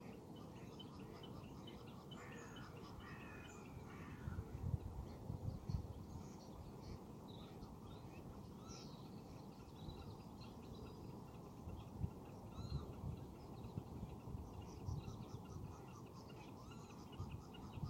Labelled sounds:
Common Snipe (Gallinago gallinago)
- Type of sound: call
- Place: Lillsjön Norra Djurgården, Stockholm municipality, Sweden
- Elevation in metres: 0
- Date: 2023-04-23 07:30